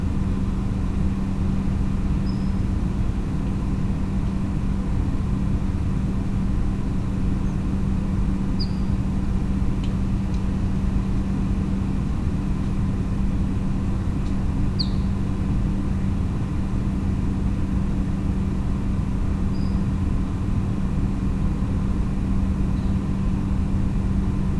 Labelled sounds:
Ortolan Bunting (Emberiza hortulana)
- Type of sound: nocturnal flight call
- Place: Skanörs södra stadspark, Vellinge Municipality, Skåne län, Sweden
- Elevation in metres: 0
- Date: 2020-08-30 04:11